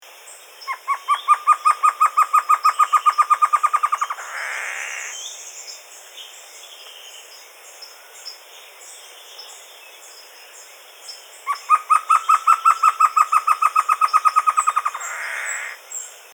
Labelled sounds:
Great Antshrike (Taraba major)
- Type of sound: song
- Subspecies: transandeanus
- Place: Buenaventura Reserve, El Oro, Ecuador
- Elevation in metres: 100
- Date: 2007-12-30 09:00
- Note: song from a female bird